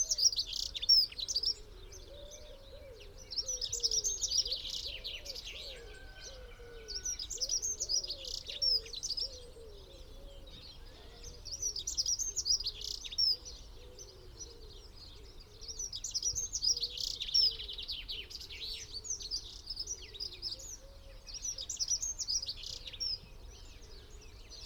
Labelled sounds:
Dunnock (Prunella modularis)
- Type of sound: song